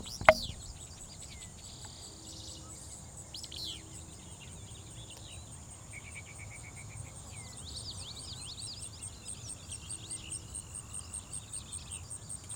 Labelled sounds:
Willow Flycatcher (Empidonax traillii)
- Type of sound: call, song
- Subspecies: traillii
- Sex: male
- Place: 4 (near Mansfield), Red River Parish, Louisiana, United States
- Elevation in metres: 40
- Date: 2015-06-29 07:36
- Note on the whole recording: Fol xc277298. Better. Bell's Vireo in background. Trills near end made by same or possibly unseen bird. Metadata created in reference to song, not calls/ trill